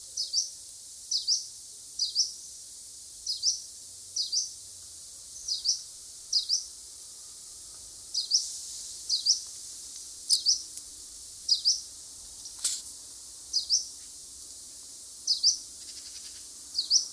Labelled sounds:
Hume's Leaf Warbler (Phylloscopus humei)
- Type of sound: call
- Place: Scanzano Jonico, Matera, Basilicata, Italy
- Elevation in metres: 0
- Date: 2015-03-15 09:30